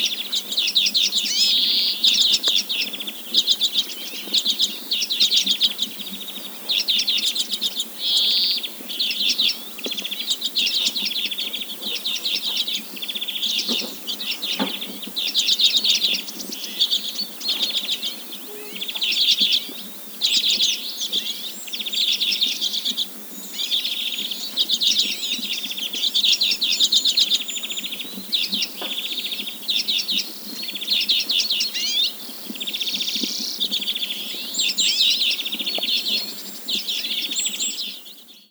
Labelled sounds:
Arctic Redpoll (Acanthis hornemanni)